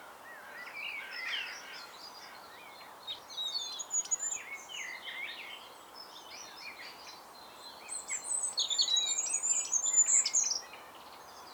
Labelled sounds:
Goldcrest (Regulus regulus)
- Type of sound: song